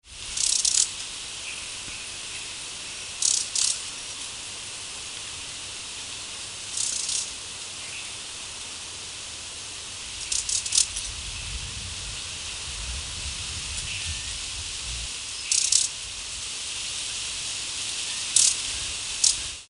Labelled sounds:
White-bearded Manakin (Manacus manacus)
- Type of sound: song
- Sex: male
- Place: Iguazú, Misiones Province, Argentina
- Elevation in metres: 180
- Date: 1998-08-08 07:30
- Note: Single male displaying in traditional lek site